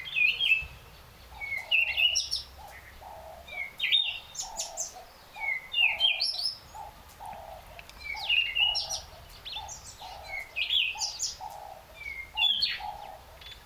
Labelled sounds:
Cape Robin-Chat (Cossypha caffra)
- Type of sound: song